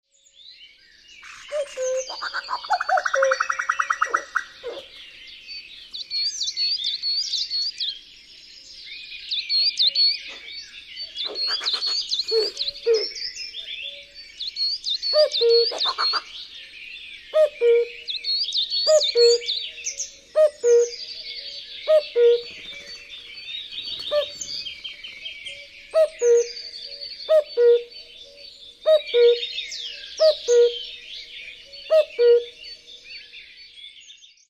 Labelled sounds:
Common Cuckoo (Cuculus canorus)
- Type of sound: call, song
- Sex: female, male
- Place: Roverè Veronese, Provincia di Verona, Veneto, Italy
- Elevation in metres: 1400
- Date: 2012-05-28 05:00
- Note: The Stereo soundscape is very angle limited because I used a parabolic stereo microphone system with a Telinga dish, were inside I placed a DIY 3+3 parallel connected EM 172 Primo Stereo capsules. MP3 format file